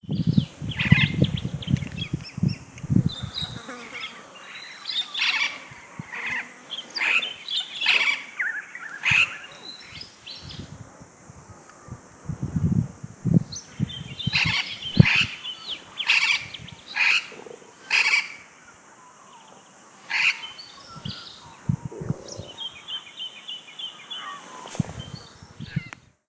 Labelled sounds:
Superb Parrot (Polytelis swainsonii)
- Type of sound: song
- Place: Young, New South Wales, Australia
- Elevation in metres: 550
- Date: 2014-10-19 09:00